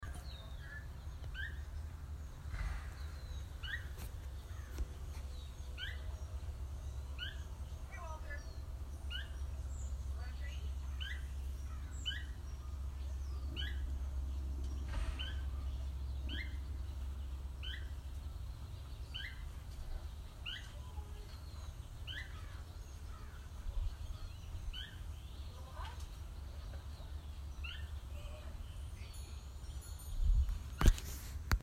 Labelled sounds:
Phainopepla (Phainopepla nitens)
- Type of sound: call
- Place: Vista, San Diego County, California, United States
- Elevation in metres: 130
- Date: 2021-03-14 17:30